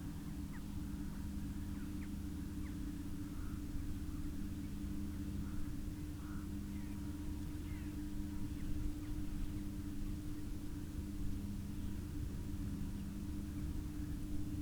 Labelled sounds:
Carrion Crow (Corvus corone)